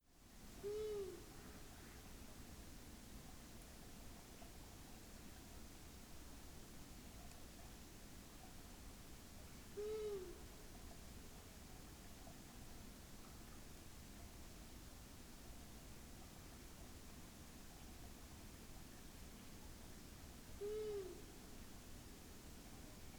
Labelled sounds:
Long-eared Owl (Asio otus)
- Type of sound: song, wing clapping
- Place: Salvezines, Aude, Occitanie, France
- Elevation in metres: 1100
- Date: 2021-02-20 22:30